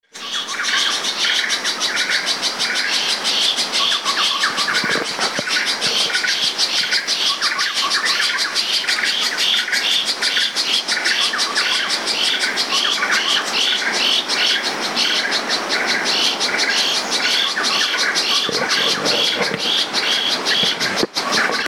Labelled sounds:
Temminck's Babbler (Pellorneum pyrrogenys)
- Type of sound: alarm call
- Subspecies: canicapillus
- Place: Crocker NP Headquarters, nr. Keningau, Sabah, Malaysia
- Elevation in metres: 1100
- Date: 2013-06-19 10:00